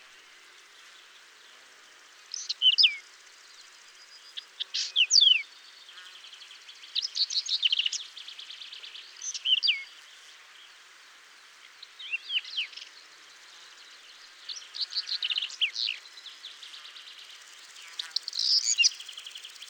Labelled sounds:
Whinchat (Saxicola rubetra)
- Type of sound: song